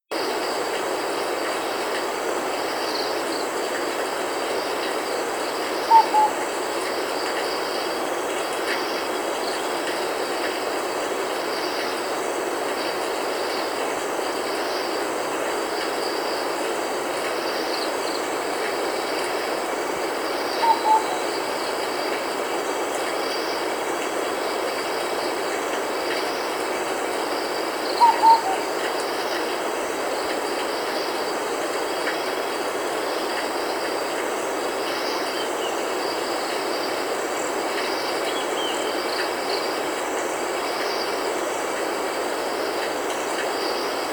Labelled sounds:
Sulawesi Cuckoo (Cuculus crassirostris)
- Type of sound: song
- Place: Sulawesi; Lore Lindu NP, near Kamarora, at the edge of the park, Indonesia
- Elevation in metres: 1700
- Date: 1997-08-09
- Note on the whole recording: Filtered out some noise. Bird (not seen) singing at night